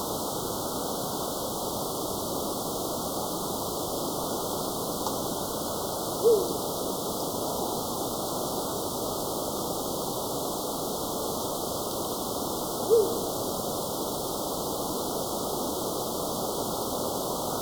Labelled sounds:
African Wood Owl (Strix woodfordii)
- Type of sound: song